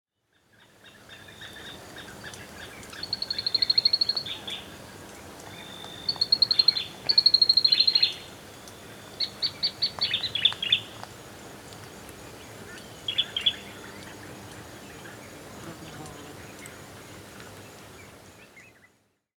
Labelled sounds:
Bar-throated Apalis (Apalis thoracica)
- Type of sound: duet, song
- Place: Makhado Local Municipality (near Louis Trichardt), Vhembe District Municipality, Limpopo, South Africa
- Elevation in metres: 1100
- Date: 2023-09-02 17:00